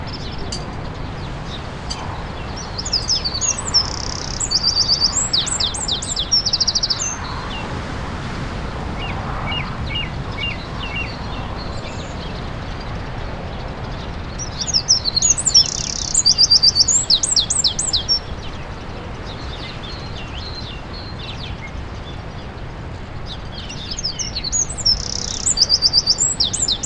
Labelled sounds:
Eurasian Wren (Troglodytes troglodytes)
- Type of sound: song
- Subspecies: troglodytes
- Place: Ryedale District (near Helperthorpe), North Yorkshire, England, United Kingdom
- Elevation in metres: 80
- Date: 2019-03-15 07:00
- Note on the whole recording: Wren song ... not filtered ... pre-amplified mics in SASS ... background noise